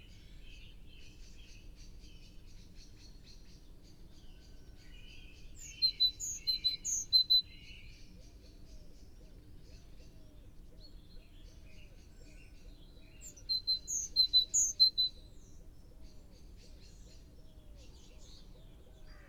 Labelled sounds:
Great Tit (Parus major)
- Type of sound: call